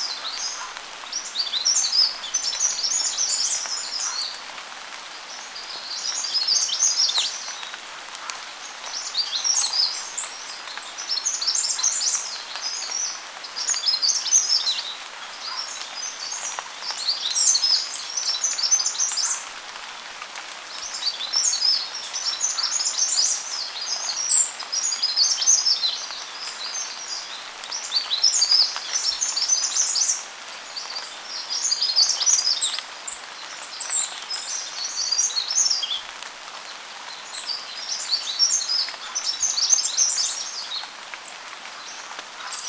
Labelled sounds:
Island Leaf Warbler (Phylloscopus poliocephalus)
- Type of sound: song